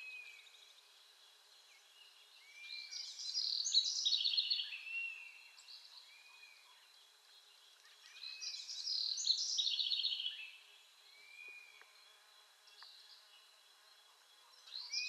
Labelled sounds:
House Wren (Troglodytes aedon)
- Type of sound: song